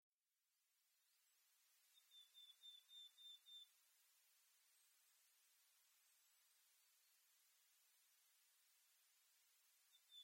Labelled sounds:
Willow Tit (Poecile montanus)
- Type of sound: song
- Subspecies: montanus
- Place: Münster VS, Goms, Wallis, Switzerland
- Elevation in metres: 1300
- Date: 2017-02-09 09:53